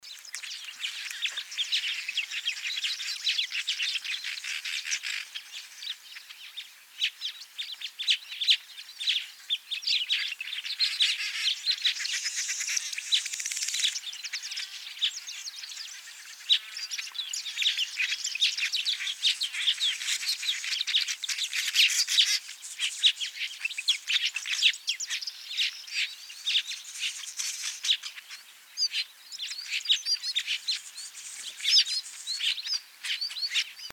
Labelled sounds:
Cape Weaver (Ploceus capensis)
- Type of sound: call
- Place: Malmesbury, West Coast DC, Western Cape, South Africa
- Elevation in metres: 40
- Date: 2019-10-20 09:46